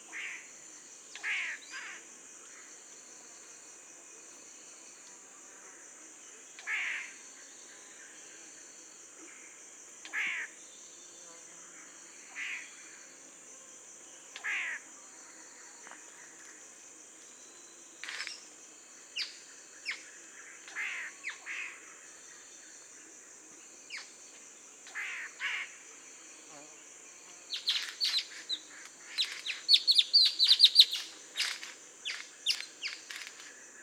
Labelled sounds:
Red-billed Helmetshrike (Prionops caniceps)
- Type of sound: call